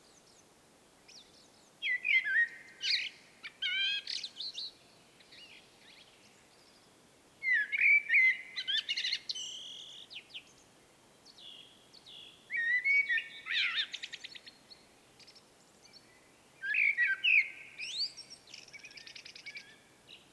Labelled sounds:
Common Blackbird (Turdus merula)
- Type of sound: song